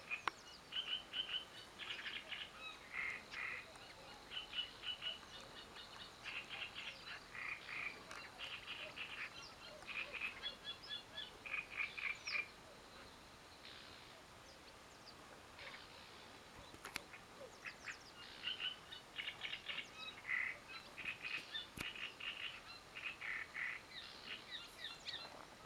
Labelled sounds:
Great Reed Warbler (Acrocephalus arundinaceus)
- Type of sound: song